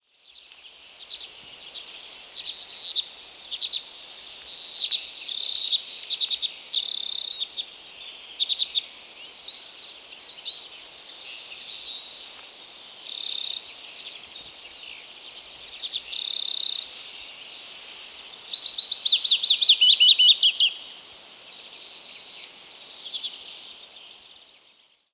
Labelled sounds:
Common Redpoll (Acanthis flammea)
- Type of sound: call
- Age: adult
- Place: Haderup, Herning Municipality, Central Denmark Region, Denmark
- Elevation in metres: 40
- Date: 2023-04-29 09:55